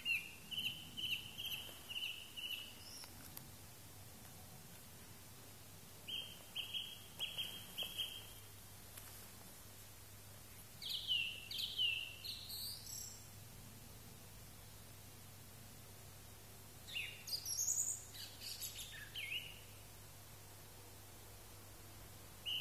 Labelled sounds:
Song Thrush (Turdus philomelos)
- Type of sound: song